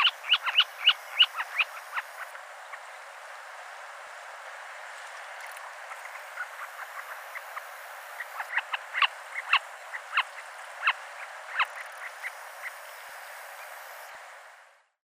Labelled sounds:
Semipalmated Plover (Charadrius semipalmatus)
- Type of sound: call